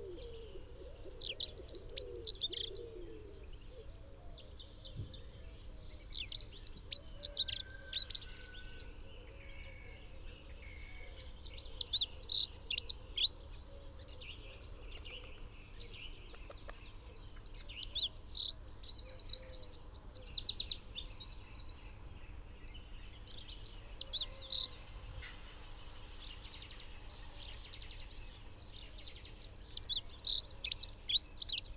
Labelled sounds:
Dunnock (Prunella modularis)
- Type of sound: song